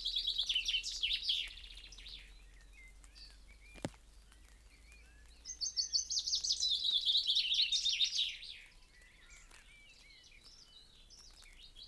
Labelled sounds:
Common Chaffinch (Fringilla coelebs)
- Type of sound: song